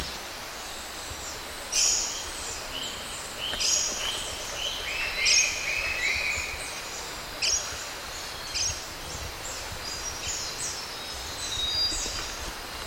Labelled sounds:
Yellow-cheeked Lorikeet (Saudareos meyeri)
- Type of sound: flight call
- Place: Lore Lindu National Park, Sulawesi, Indonesia
- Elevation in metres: 1900
- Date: 2013-09-28 10:00